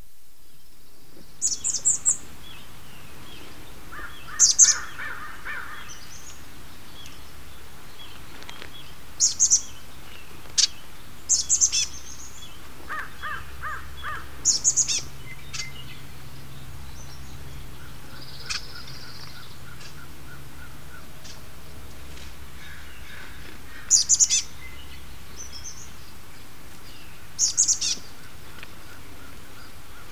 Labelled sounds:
Chestnut-backed Chickadee (Poecile rufescens)